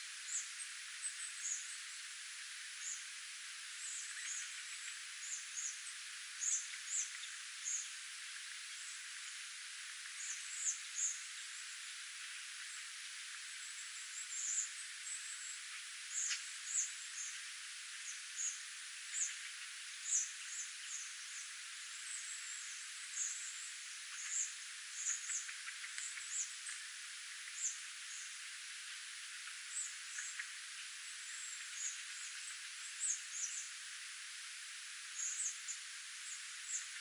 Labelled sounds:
Hawfinch (Coccothraustes coccothraustes)
- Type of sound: call